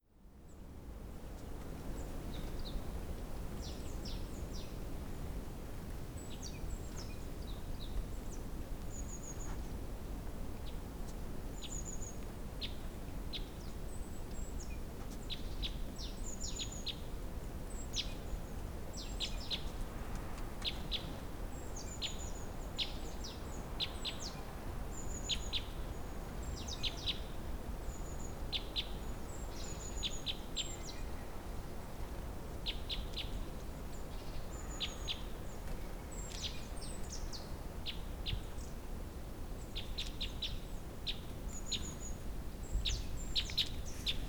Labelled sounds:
Red Crossbill (Loxia curvirostra)
- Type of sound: flight call
- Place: Naturpark Stromberg-Heuchelberg, Baden-Württemberg, Germany
- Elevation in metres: 300
- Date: 2016-02-28
- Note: Type D